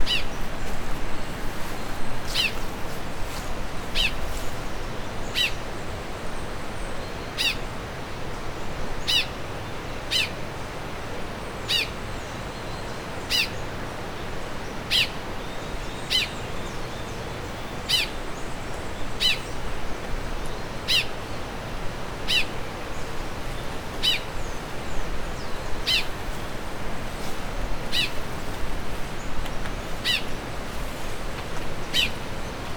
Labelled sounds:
Crimson-backed Tanager (Ramphocelus dimidiatus)
- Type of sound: call
- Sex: female
- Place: El Valle de Antón, Coclé Province, Panama
- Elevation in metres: 600
- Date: 2018-09-03 08:17
- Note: Female calling and foraging about 1 m to 2 m from me